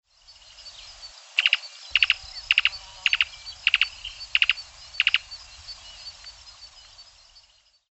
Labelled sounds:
Olive-crowned Crescentchest (Melanopareia maximiliani)
- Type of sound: alarm call, call
- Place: Punilla, Córdoba, Argentina
- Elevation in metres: 1100
- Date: 1984-11-05 18:00